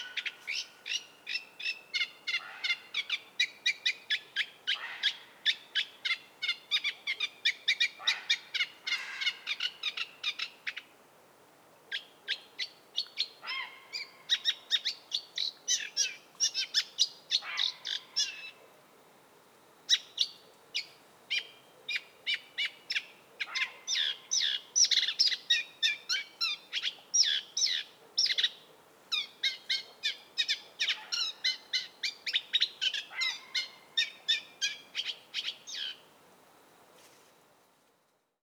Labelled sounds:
Eurasian Reed Warbler (Acrocephalus scirpaceus)
- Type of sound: song